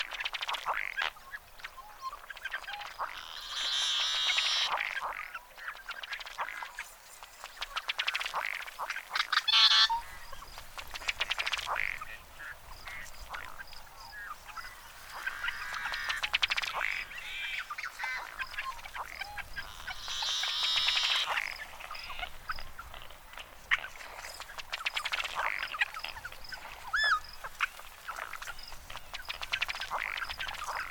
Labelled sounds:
Ruddy Duck (Oxyura jamaicensis)
- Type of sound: displays
- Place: Lander, Wyoming, United States
- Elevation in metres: 1690
- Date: 2007-06-10 18:52
- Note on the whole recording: Male's animated display includes making chuffing noises while bouncing bill against neck, and then against the water, followed by a frog-like grating croak